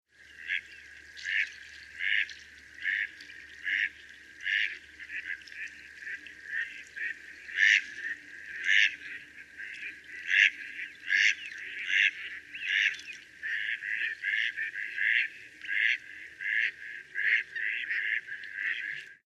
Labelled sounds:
Mallard (Anas platyrhynchos)